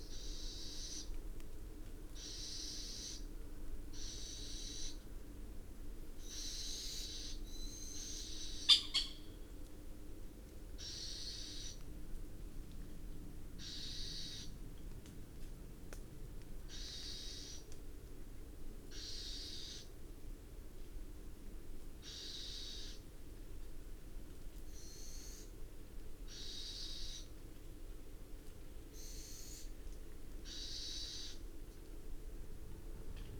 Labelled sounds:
Little Owl (Athene noctua)
- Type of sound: call